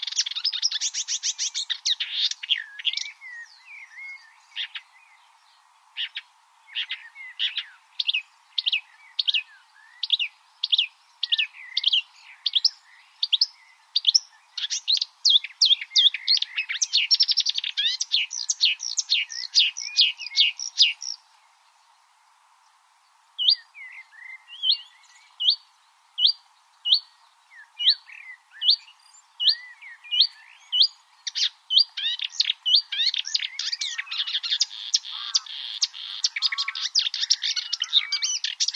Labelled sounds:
Marsh Warbler (Acrocephalus palustris)
- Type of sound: song